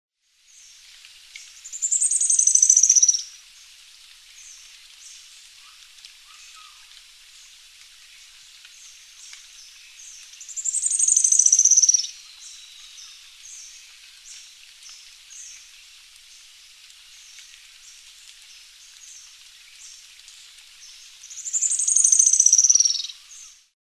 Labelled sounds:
Olive Spinetail (Cranioleuca obsoleta)
- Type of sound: ID certainty 100%. (Archiv. tape 331 side B track 20 seq. A)